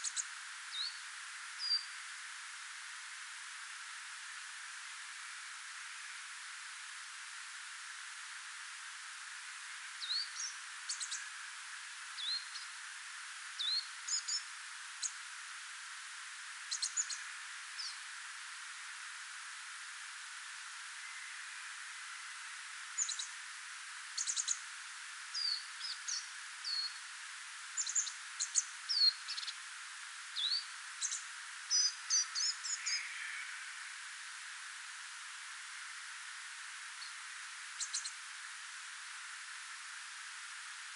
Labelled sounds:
Coal Tit (Periparus ater)
- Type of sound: call